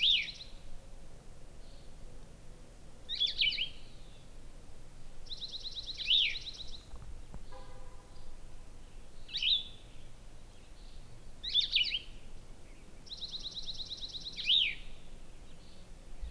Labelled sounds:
Cassin's Vireo (Vireo cassinii)
- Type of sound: song